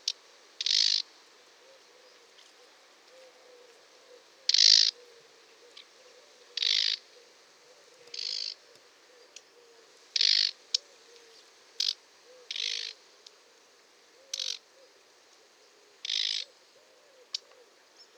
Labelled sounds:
Marsh Warbler (Acrocephalus palustris)